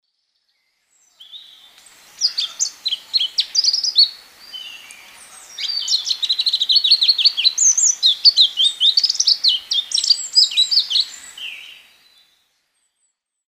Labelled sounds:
Pallas's Leaf Warbler (Phylloscopus proregulus)
- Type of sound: Song
- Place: Hilversum, Westerheide, Netherlands
- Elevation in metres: 12
- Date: 2012-03-25 14:30